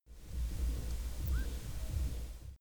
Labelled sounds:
Black-crowned Night Heron (Nycticorax nycticorax)
- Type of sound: nocturnal flight call
- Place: Cordes-sur-Ciel, Tarn, Occitanie, France
- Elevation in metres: 300
- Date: 2018-08-26 03:35